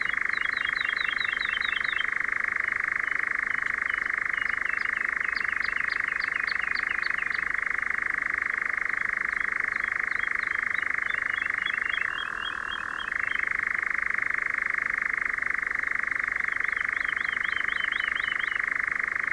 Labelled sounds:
European Nightjar (Caprimulgus europaeus)
- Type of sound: song